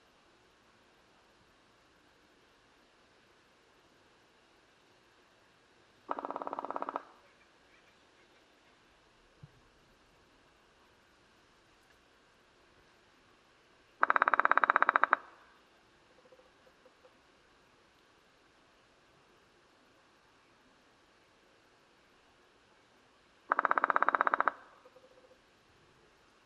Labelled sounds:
Acorn Woodpecker (Melanerpes formicivorus)